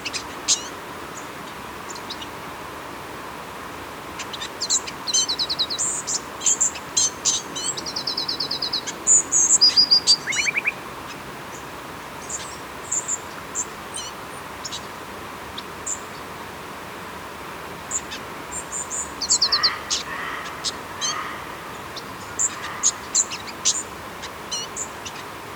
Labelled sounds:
Tasmanian Thornbill (Acanthiza ewingii)
- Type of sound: call